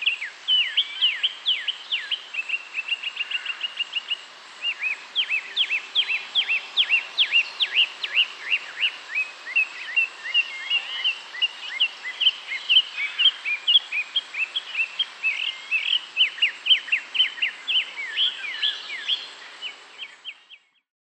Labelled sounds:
Miombo Scrub Robin (Cercotrichas barbata)
- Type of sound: song